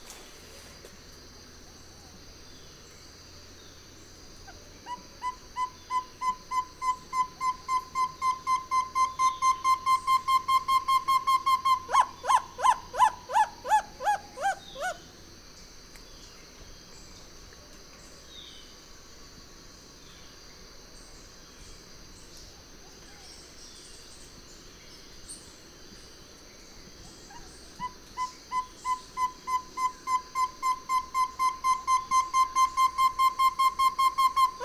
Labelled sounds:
Short-tailed Antthrush (Chamaeza campanisona)
- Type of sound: song